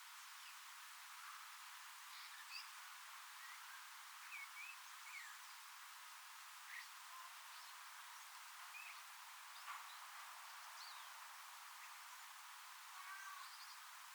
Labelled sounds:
Common Blackbird (Turdus merula)
- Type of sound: song